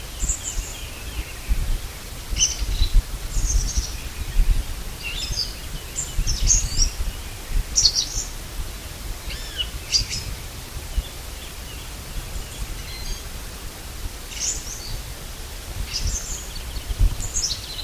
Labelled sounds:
Song Thrush (Turdus philomelos)
- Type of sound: song